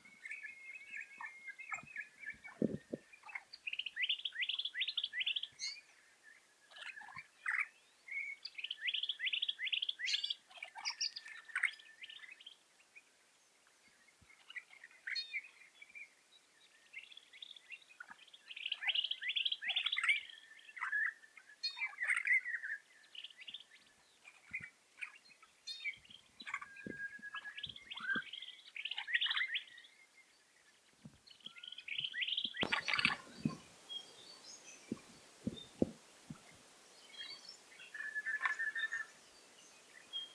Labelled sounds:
Spiny-cheeked Honeyeater (Acanthagenys rufogularis)